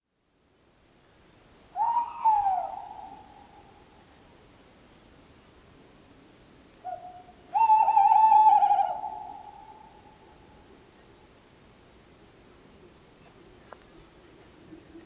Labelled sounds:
Tawny Owl (Strix aluco)
- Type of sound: song
- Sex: male
- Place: Oława (near Bystrzyca), Oława County, Lower Silesian Voivodeship, Poland
- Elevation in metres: 150
- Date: 2014-04-17 12:00
- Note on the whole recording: Habitat: forest reserve Leśna Woda, old mixed forest with a predominance of beech (about 150 years old)